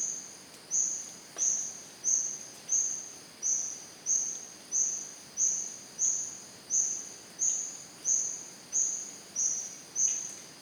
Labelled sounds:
Rufous Fantail (Rhipidura rufifrons)